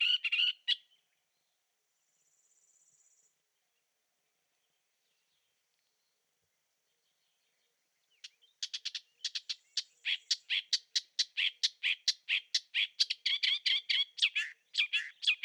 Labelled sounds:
Thick-billed Warbler (Arundinax aedon)
- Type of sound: song